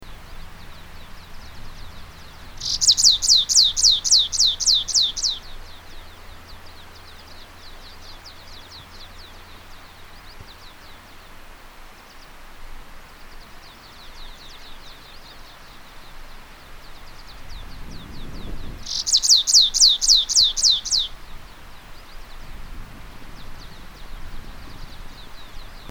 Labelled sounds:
Stripe-tailed Yellow Finch (Sicalis citrina)
- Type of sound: canto
- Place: Trilha para o Capão, Lencois-BA, Bahia, Brazil
- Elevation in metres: 880
- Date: 2016-09-03 17:30
- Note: remarks:Macho adulto; habitat:Campo Rupestre; recorder:Sony PCM-M10; microphone:Sennheiser ME-066; volume setting:5.; weather:Ensolarado